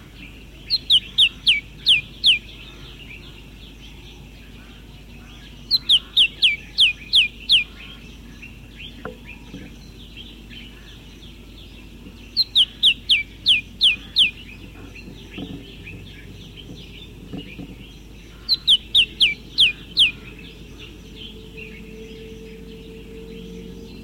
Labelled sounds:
Splendid Sunbird (Cinnyris coccinigastrus)
- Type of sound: song